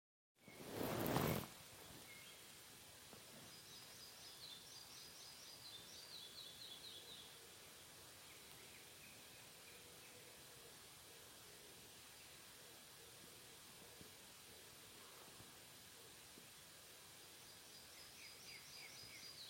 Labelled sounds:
Red-breasted Flycatcher (Ficedula parva)
- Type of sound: song
- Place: Nåttarö, Sweden
- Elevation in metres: 20
- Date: 2020-06-03 06:00